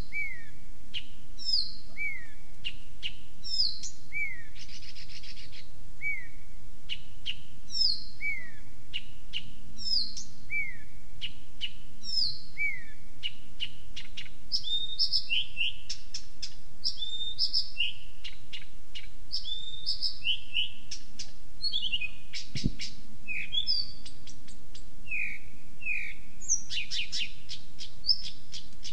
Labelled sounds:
Blyth's Reed Warbler (Acrocephalus dumetorum)
- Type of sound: song